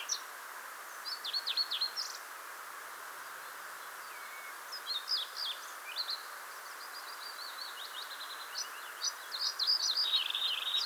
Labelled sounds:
Bluethroat (Luscinia svecica)
- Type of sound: song